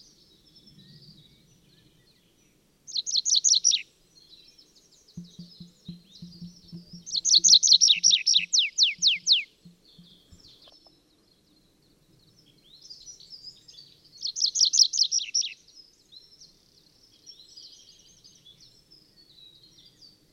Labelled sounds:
Tree Pipit (Anthus trivialis)
- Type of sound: song